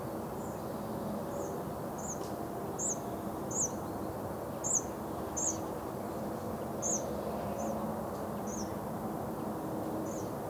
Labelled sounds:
Hawfinch (Coccothraustes coccothraustes)
- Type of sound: alarm call, flight call
- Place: Arnhem, Arnhem, Gelderland, Netherlands
- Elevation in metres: 10
- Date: 2015-10-31 07:21